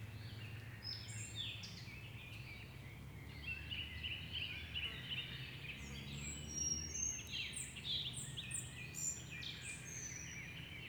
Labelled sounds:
Collared Flycatcher (Ficedula albicollis)
- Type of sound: song